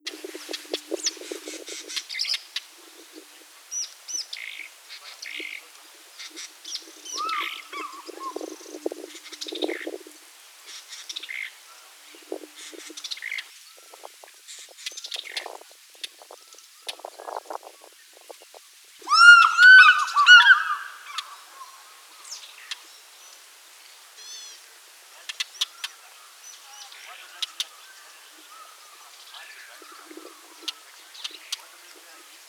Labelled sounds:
Northern Wheatear (Oenanthe oenanthe)
- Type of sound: call, song
- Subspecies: oenanthe
- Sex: male
- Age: adult
- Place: Crescent Island, Lake Naivasha, Nakuru County, Kenya
- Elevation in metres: 1900
- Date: 2023-02-21 09:48
- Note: Bird on fallen tree in open acacia woodland by fresh-water lake. Recording amplified, noise below 300 kHz removed and filter used to reduce wind noise using Audacity